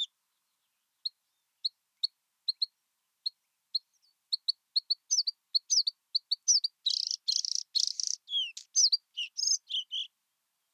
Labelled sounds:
Bluethroat (Luscinia svecica)
- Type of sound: song